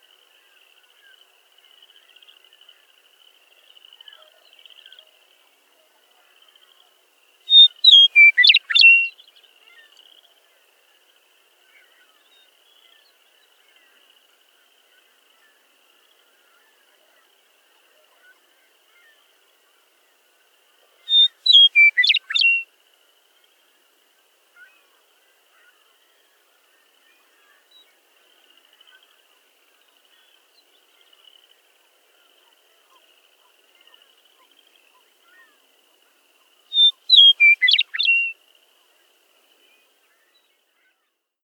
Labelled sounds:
Western Meadowlark (Sturnella neglecta)
- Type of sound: song